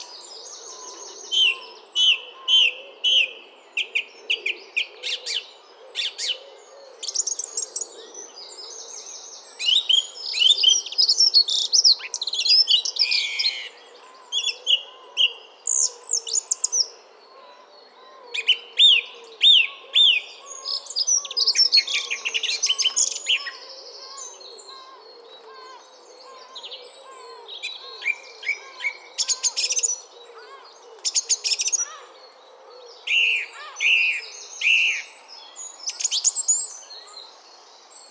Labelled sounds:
Song Thrush (Turdus philomelos)
- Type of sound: song